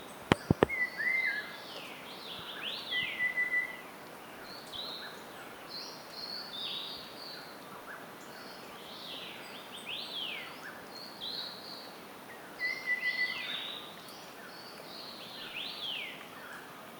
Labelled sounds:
Large Hawk-Cuckoo (Hierococcyx sparverioides)
- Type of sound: song
- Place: Taiwan, Kaohsiung City
- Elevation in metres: 2200
- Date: 2021-04-15 18:18